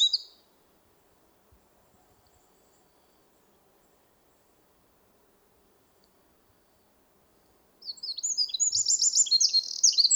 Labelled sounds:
Eurasian Wren (Troglodytes troglodytes)
- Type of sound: song